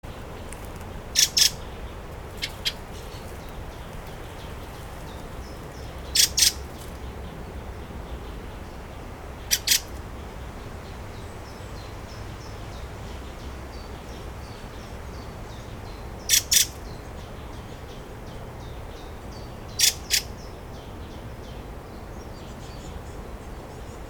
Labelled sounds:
Redwing (Turdus iliacus)
- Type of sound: begging call
- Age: juvenile
- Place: Cheboksary, gorod Cheboksary, Chuvashia, Russian Federation
- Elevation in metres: 170
- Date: 2016-06-24 15:30